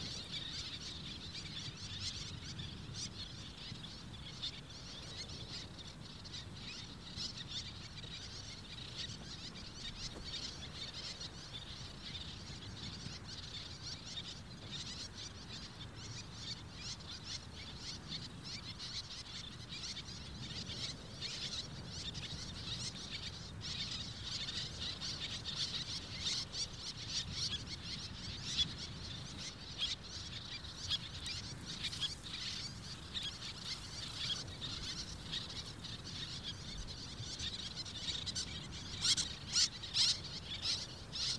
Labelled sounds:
Little Tern (Sternula albifrons)